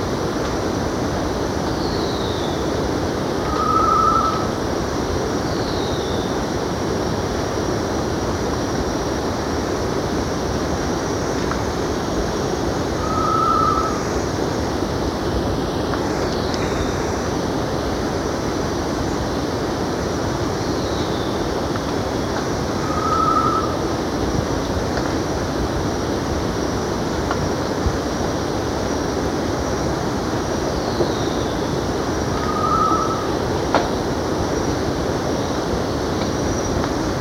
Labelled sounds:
Grey Tinamou (Tinamus tao)
- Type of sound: female song